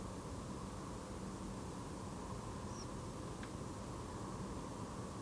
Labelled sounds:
Tree Pipit (Anthus trivialis)
- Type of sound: nocturnal flight call
- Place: Chesterton, Cambridge, United Kingdom
- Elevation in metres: 10
- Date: 2020-04-16 03:15